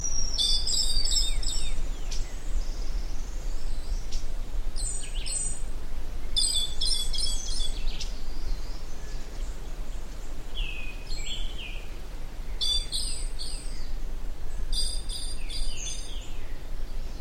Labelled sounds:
Blacksmith Thrush (Turdus subalaris)
- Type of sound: song
- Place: Estação Ecológica Mata Preta, Abelardo Luz, Santa Catarina, Brazil
- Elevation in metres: 900
- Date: 2013-10-28 08:00